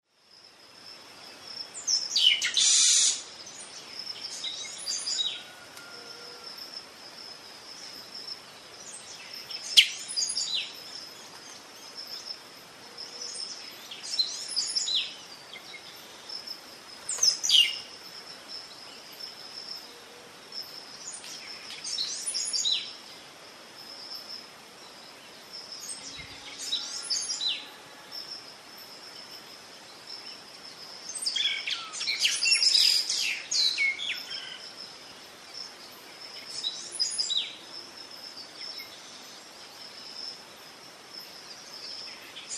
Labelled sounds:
Peruvian Meadowlark (Leistes bellicosus)
- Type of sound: call, song
- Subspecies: bellicosa
- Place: Reserva Natural La Ceiba (Zapotillo - Loja) Chaquiro, Ecuador
- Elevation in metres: 240
- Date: 2015-04-21 07:30